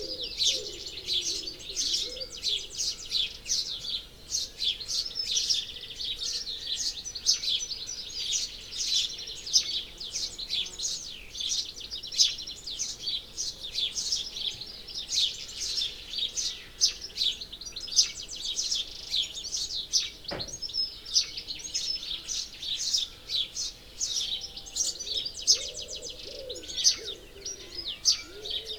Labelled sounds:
Eurasian Tree Sparrow (Passer montanus)
- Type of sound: call